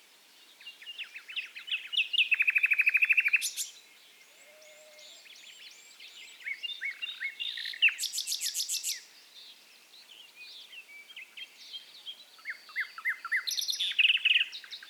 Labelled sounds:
Common Nightingale (Luscinia megarhynchos)
- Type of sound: song